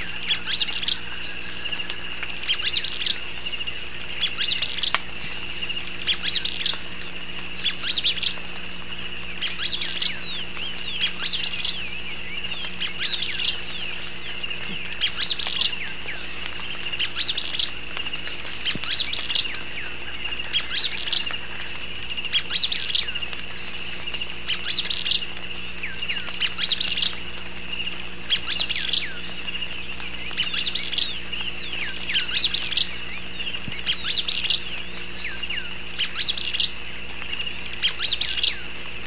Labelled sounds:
Mouse-colored Tyrannulet (Phaeomyias murina)
- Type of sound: song